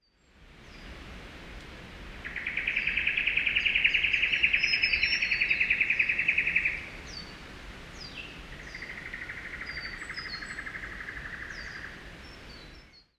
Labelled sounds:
Lewin's Honeyeater (Meliphaga lewinii)
- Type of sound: song
- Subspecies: lewinii
- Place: Benarkin State Forest, Queensland, Australia
- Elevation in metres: 360
- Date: 2018-09-12 07:00